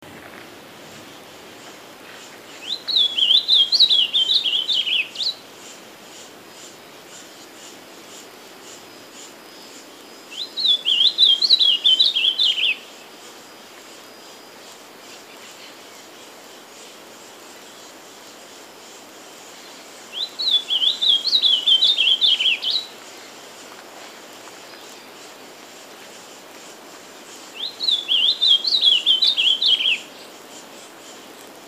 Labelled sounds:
Ultramarine Grosbeak (Cyanoloxia brissonii)
- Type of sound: song
- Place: Brazil Serra do Cipó, MG, Brazil
- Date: 2009-03-25